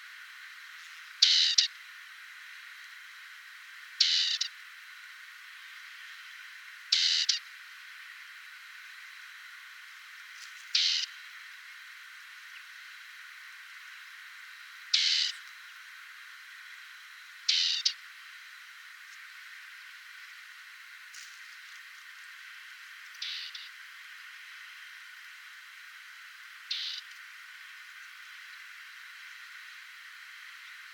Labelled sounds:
Dartford Warbler (Curruca undata)
- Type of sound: call